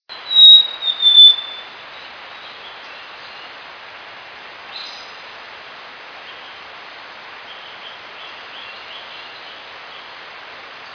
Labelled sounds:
Swynnerton's Robin (Swynnertonia swynnertoni)
- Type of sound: song
- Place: Ndundulu, Udzungwa Mts, Iringa Region, Tanzania
- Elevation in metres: 1520
- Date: 1991-07-29 06:49
- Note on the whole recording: One of Africa'smost rare birds and pretty hard to see in the field - though voice is pretty easy to pick out from the underground but extreme local